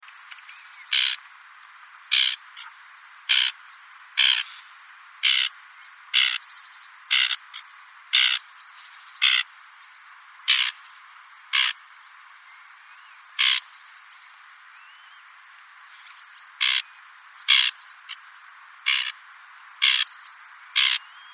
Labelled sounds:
Eurasian Reed Warbler (Acrocephalus scirpaceus)
- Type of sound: call
- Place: Denekamp, Dinkelland, Overijssel, Netherlands
- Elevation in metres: 10
- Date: 2012-09-08 13:00